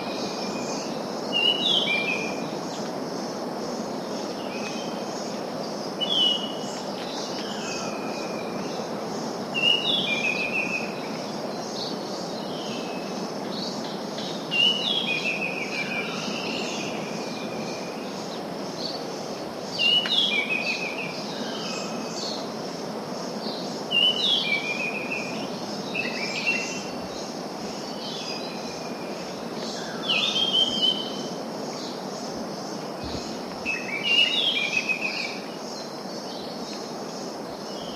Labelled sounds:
Orange-sided Thrush (Geokichla peronii)
- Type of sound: song